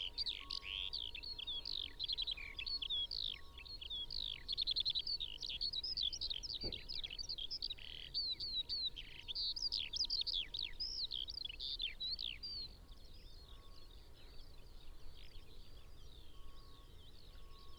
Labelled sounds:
Eurasian Skylark (Alauda arvensis)
- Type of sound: song